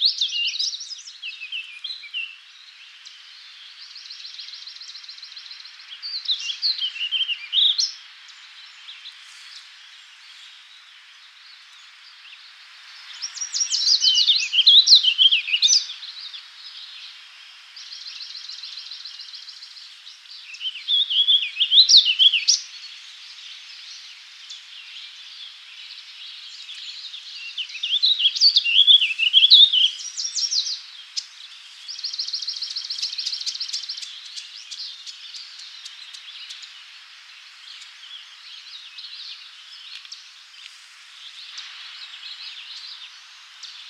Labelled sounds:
Warbling Vireo (Vireo gilvus)